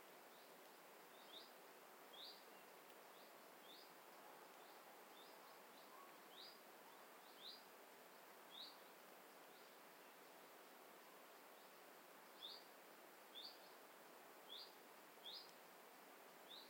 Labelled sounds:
Common Chiffchaff (Phylloscopus collybita)
- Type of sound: call